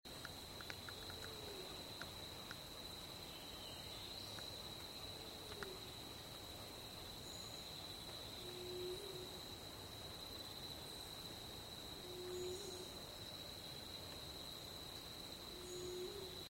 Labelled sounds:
White-faced Quail-Dove (Zentrygon albifacies)
- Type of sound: song
- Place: Puca, Departamento de Lempira, Honduras
- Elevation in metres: 1900
- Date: 2018-08-25 08:00